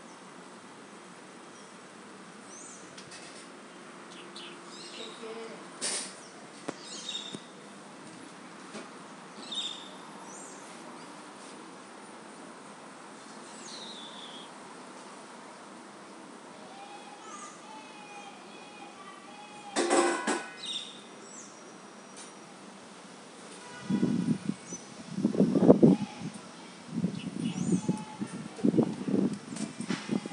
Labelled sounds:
Boat-billed Flycatcher (Megarynchus pitangua)
- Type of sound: call